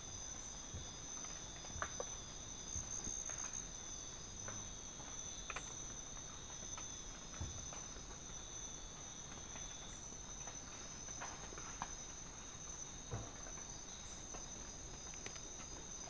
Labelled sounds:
Choco Screech Owl (Megascops centralis)